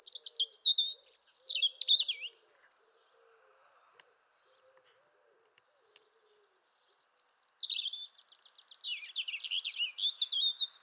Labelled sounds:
European Robin (Erithacus rubecula)
- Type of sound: song
- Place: F44 - LA-CHAPELLE-SUR-ERDRE, center, France
- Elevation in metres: 30
- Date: 2022-05-05 08:18